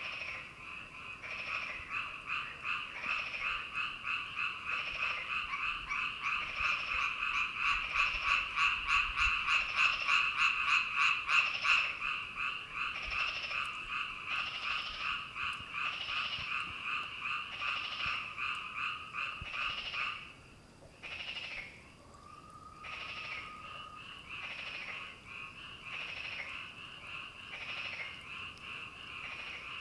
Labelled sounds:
Lemon-Yellow Tree Frog (Hyla savignyi)
- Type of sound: advertisement call